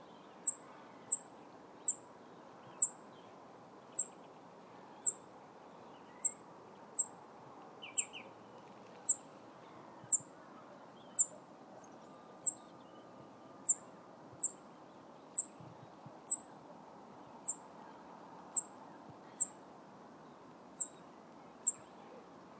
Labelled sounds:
Cirl Bunting (Emberiza cirlus)
- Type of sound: call
- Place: Observatoire ornithologique (near Hillion), Côtes-d'Armor, Bretagne, France
- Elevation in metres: 0
- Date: 2024-01-10 16:00
- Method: in the hand